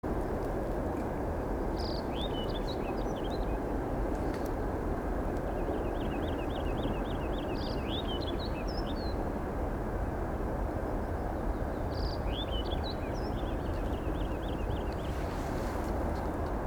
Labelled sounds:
Rustic Bunting (Emberiza rustica)
- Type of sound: song
- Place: Noyabrsk, Gorod Noyabr'sk, Yamalo-Nenetskiy, Russian Federation
- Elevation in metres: 100
- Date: 2018-06-07 04:00